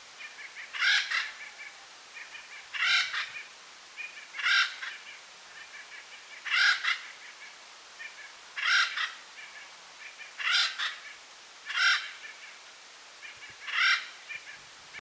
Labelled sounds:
Acorn Woodpecker (Melanerpes formicivorus)
- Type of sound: call